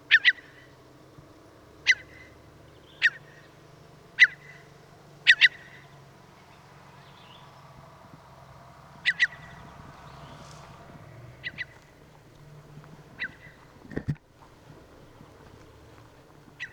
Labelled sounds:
Eurasian Curlew (Numenius arquata)
- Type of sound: alarm call